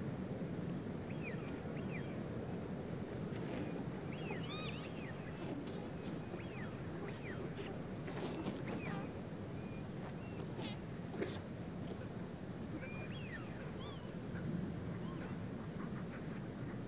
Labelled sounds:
Redwing (Turdus iliacus)
- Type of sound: nocturnal flight call